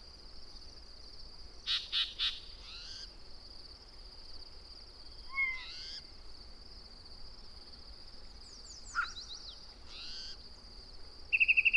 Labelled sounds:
Yellow-breasted Chat (Icteria virens)
- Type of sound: song